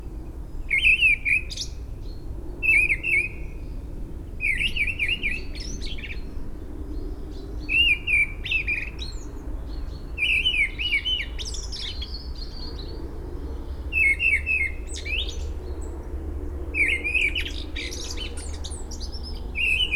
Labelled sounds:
Mistle Thrush (Turdus viscivorus)
- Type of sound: song
- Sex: male
- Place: Ryedale District (near West Lutton), North Yorkshire, England, United Kingdom
- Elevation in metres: 100
- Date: 2012-03-08 07:38
- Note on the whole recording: Mistle thrush soundscape ... not filtered ... parabolic ... background noise